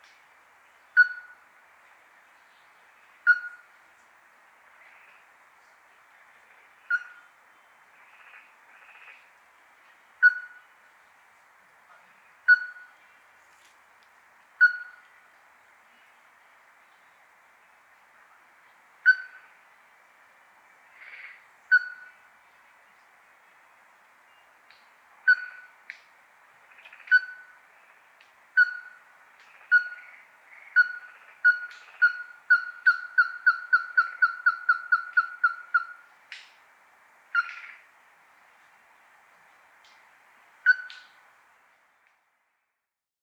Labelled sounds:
Ruddy-breasted Crake (Zapornia fusca)